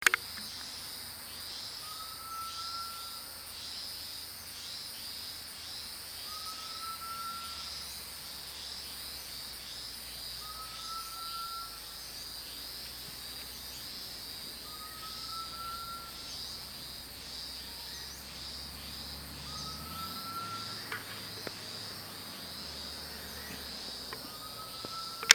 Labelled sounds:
Rufous-throated Partridge (Arborophila rufogularis)
- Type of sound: call, song
- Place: Mon Pin, Amphoe Fang, Chang Wat Chiang Mai, Thailand
- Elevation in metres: 1600
- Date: 2016-03-27 06:00
- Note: no further details green cochoa?